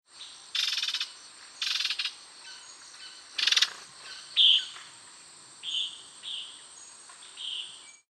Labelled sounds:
White-breasted Wood Wren (Henicorhina leucosticta)
- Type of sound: call
- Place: La Selva biological station, Heredia, Costa Rica
- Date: 2010-03-14 09:10